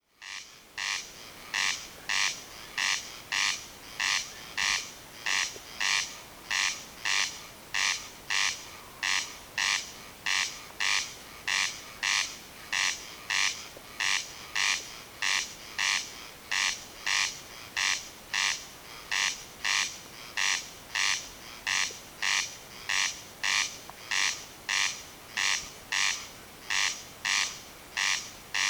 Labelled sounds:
Corn Crake (Crex crex)
- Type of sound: song
- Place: Gmina Wyry (near Gostyn), Mikołów County, Silesian Voivodeship, Poland
- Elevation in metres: 240
- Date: 2019-07-03 22:35